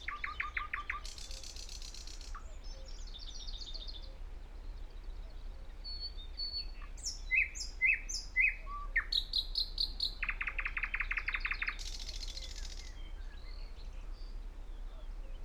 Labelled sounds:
Thrush Nightingale (Luscinia luscinia)
- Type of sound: song